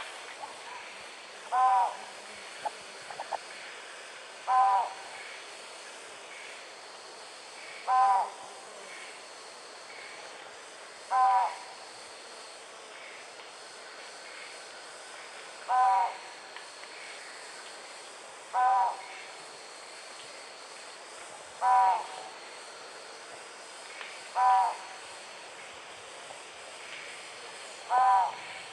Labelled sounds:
Broad-billed Motmot (Electron platyrhynchum)